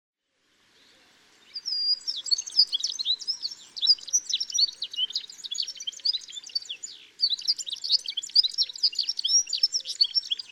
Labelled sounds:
Cape Canary (Serinus canicollis)
- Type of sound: song
- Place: Paarl Mountain area, Paarl, Western Cape, South Africa
- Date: 2017-09-17 07:30